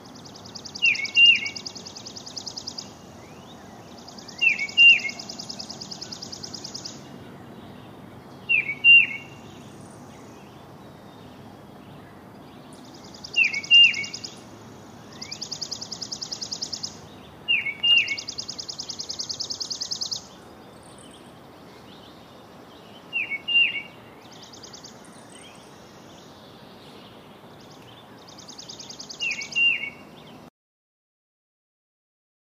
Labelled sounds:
Tufted Titmouse (Baeolophus bicolor)
- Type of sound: song